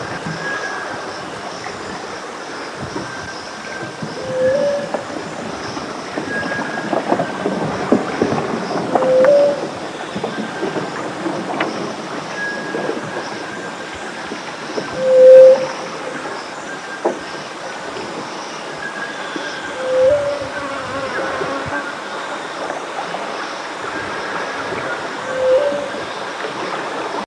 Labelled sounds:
Grey-fronted Dove (Leptotila rufaxilla)
- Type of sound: song